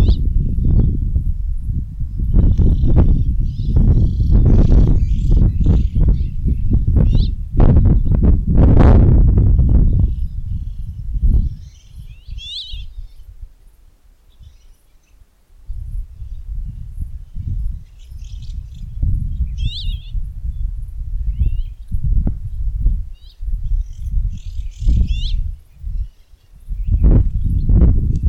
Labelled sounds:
Rock Sparrow (Petronia petronia)
- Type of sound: call